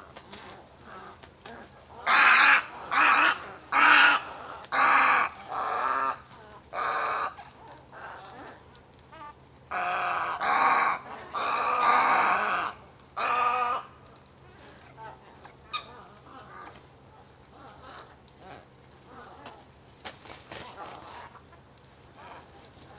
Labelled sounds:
Little Egret (Egretta garzetta)
- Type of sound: call